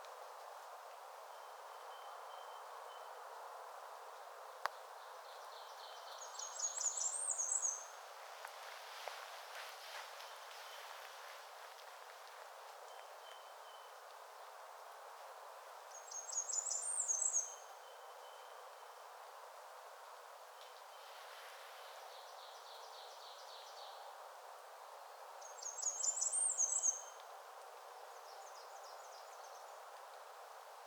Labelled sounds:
Blackburnian Warbler (Setophaga fusca)
- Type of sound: song